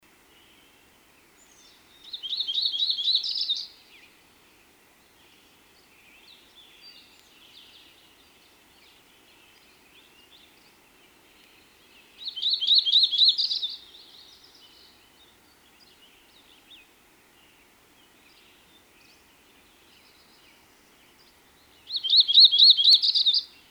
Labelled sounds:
Myrtle Warbler (Setophaga coronata)
- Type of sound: song
- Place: Beartrap Meadow, Tahoe National Forest (near Calpine), Sierra, California, United States
- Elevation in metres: 2100
- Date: 2000-06-12 06:13
- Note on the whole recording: pine forest - same bird as recorded in XC378354